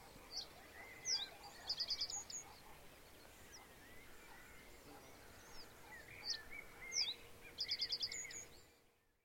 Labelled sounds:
Common Reed Bunting (Emberiza schoeniclus)
- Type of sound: song
- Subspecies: schoeniclus
- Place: Marais-Vernier, Eure, Normandie, France
- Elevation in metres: 0
- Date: 2019-05-23 20:30